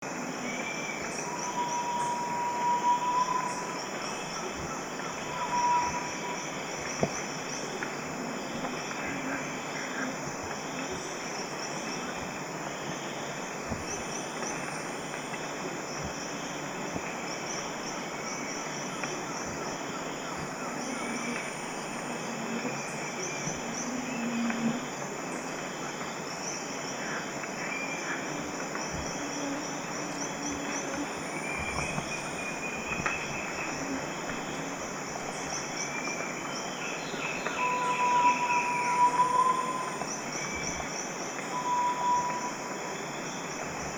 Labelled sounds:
White-throated Tinamou (Tinamus guttatus)
- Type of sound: song
- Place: Cujubim, Rondônia, Brazil
- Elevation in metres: 110
- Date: 2014-11-10 06:30
- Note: FCF1262 - Fonoteca Casa da Floresta